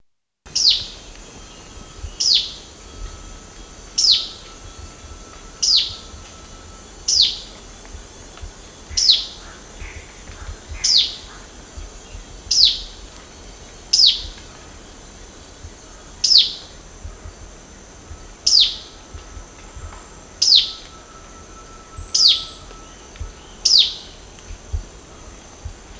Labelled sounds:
Black-throated Antbird (Myrmophylax atrothorax)
- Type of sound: call
- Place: Noel Kempff Mercado National Park, Los Fierros, Bolivia
- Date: 2002-10-27 07:20
- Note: Distance to mike: 15 m. long series of call notes. Habitat: Evergreen lowland forest, Terra firme forest. Ref: NKM01A430